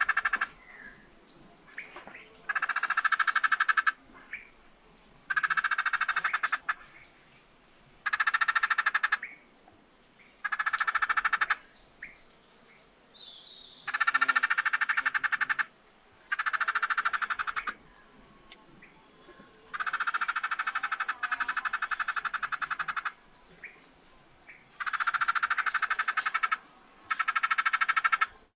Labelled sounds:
Dusky Spinetail (Synallaxis moesta)
- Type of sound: song